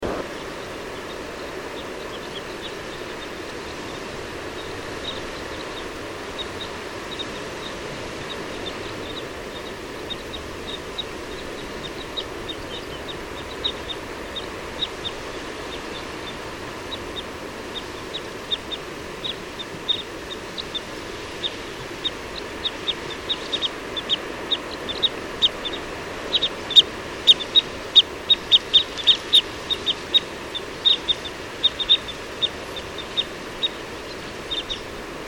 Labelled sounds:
Parrot Crossbill (Loxia pytyopsittacus)
- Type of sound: flight call
- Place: Örudden, Torö, Sweden
- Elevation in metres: 0
- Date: 2021-09-12 07:43
- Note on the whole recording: Also red x-bill N11